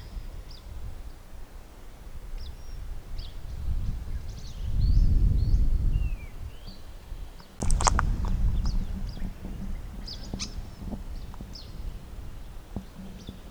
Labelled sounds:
Gurney's Sugarbird (Promerops gurneyi)
- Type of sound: call